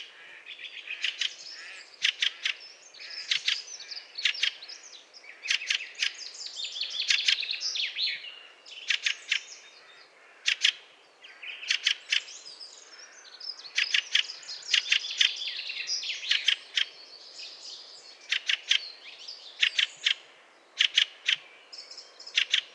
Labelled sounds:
Fieldfare (Turdus pilaris)
- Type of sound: song